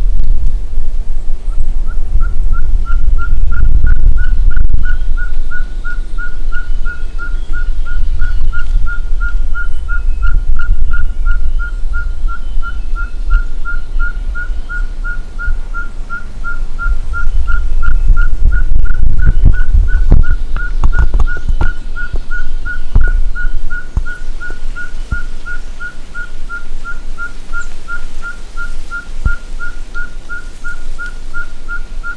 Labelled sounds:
Andean Pygmy Owl (Glaucidium jardinii)
- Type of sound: song